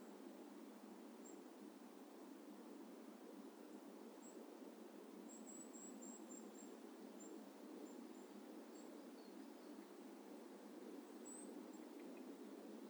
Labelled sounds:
Goldcrest (Regulus regulus)
- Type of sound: call